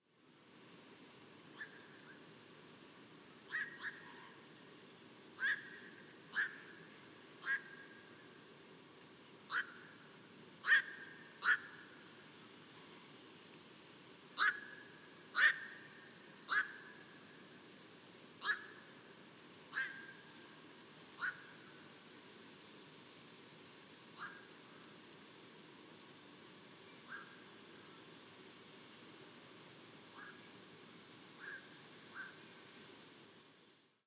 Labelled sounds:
Black-crowned Night Heron (Nycticorax nycticorax)
- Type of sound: nocturnal flight call
- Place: Montsià (near Poble Nou), Tarragona, Catalunya, Spain
- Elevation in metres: 0
- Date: 2021-09-23 21:30